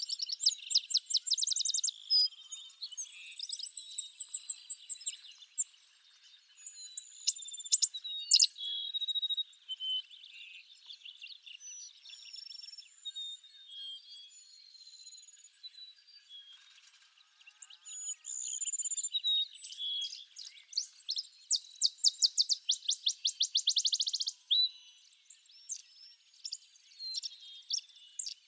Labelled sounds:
Botteri's Sparrow (Peucaea botterii)
- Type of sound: dawn song